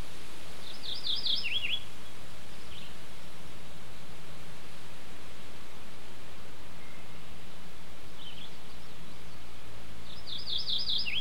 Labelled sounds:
Mourning Warbler (Geothlypis philadelphia)
- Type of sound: song